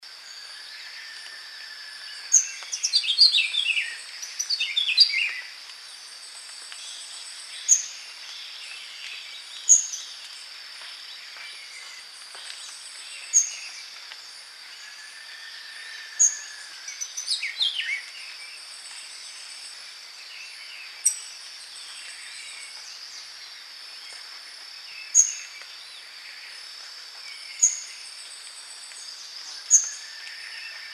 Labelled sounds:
Buff-throated Saltator (Saltator maximus)
- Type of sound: call,song,duet
- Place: Fazenda Pedra Branca, Estação Ecológica de Murici, Murici, Alagoas, Brazil
- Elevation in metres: 420
- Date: 2017-09-08 5:00
- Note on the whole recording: DCB 737-1